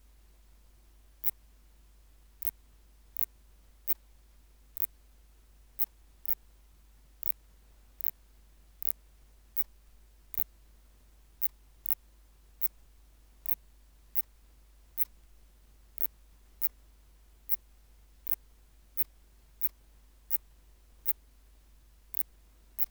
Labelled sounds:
Mediterranean Katydid (Phaneroptera nana)
- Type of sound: ? calling song